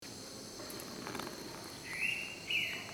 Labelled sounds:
Indian Pitta (Pitta brachyura)
- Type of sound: call
- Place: Nilambur, Malappuram, Kerala, India
- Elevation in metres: 40
- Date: 2014-12-24 06:30